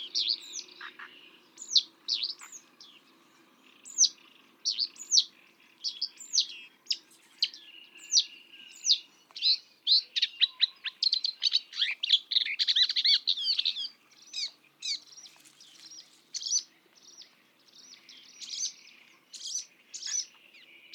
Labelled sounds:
Paddyfield Warbler (Acrocephalus agricola)
- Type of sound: song